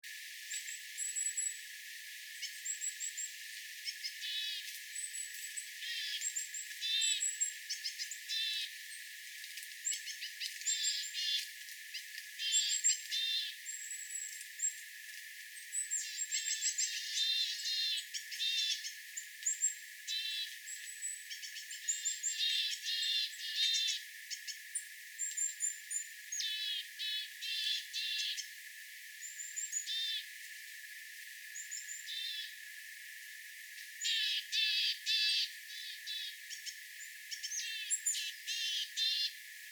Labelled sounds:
Willow Tit (Poecile montanus)
- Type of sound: call
- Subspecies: montanus
- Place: Cheboksary, gorod Cheboksary, Республика Чувашская - Чувашия, Russian Federation
- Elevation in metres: 190
- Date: 2016-10-05 09:30